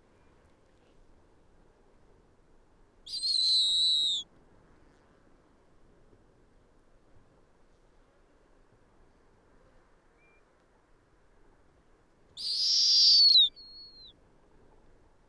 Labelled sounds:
Snowy Owl (Bubo scandiacus)
- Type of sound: begging call